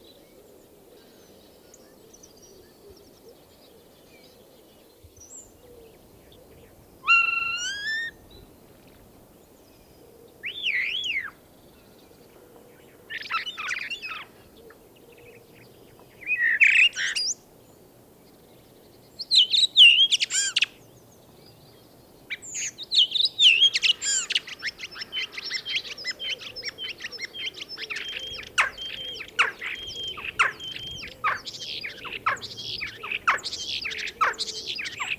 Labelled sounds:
Common Starling (Sturnus vulgaris)
- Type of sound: song